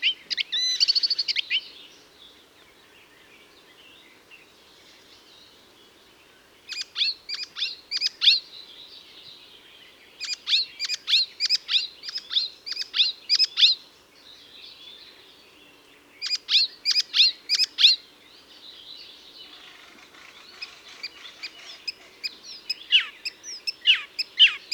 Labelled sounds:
Icterine Warbler (Hippolais icterina)
- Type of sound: song